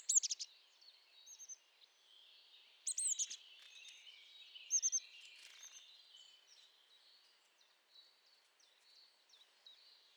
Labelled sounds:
European Crested Tit (Lophophanes cristatus)
- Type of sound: begging call